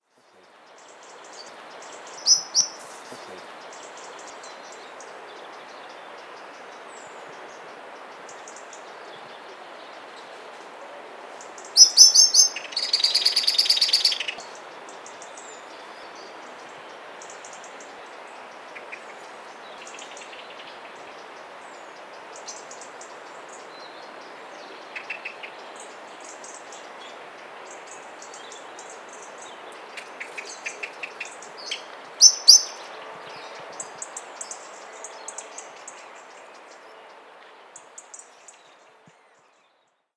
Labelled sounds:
Common Blackbird (Turdus merula)
- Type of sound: alarm call
- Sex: male
- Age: adult
- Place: Palazzolo sull'Oglio, Provincia di Brescia, Lombardia, Italy
- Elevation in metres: 170
- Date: 2021-03-03 18:04
- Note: Another adult male was present